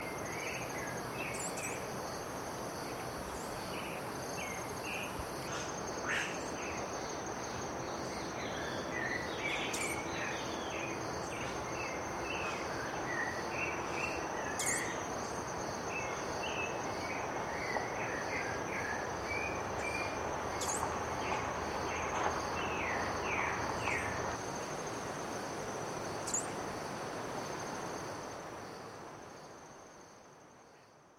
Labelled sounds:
Swallow Tanager (Tersina viridis)
- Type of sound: call
- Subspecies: viridis
- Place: Garganta del Diablo Trail, NP Iguazu, Missiones, Argentina
- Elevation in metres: 190
- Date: 2017-10-31 16:00